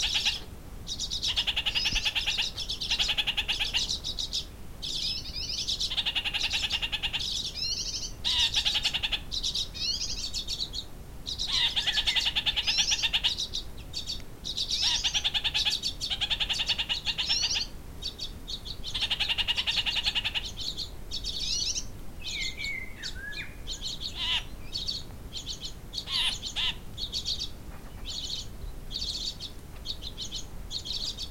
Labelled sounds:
Red-crowned Parakeet (Cyanoramphus novaezelandiae)
- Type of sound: alarm call